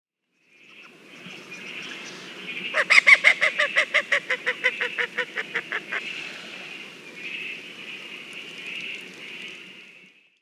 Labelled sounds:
Grey Teal (Anas gracilis)
- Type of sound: call
- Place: Congelin Dam, Dryandra Woodland, Western Australia, Australia
- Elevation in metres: 280
- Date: 2017-07-25 07:30
- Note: Cackles